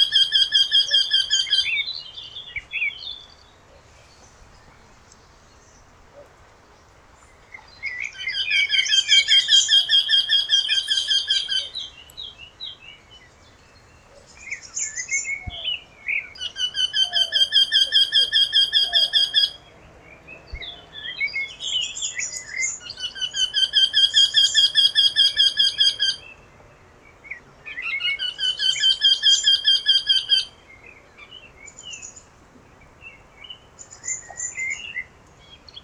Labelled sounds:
Eurasian Wryneck (Jynx torquilla)
- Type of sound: song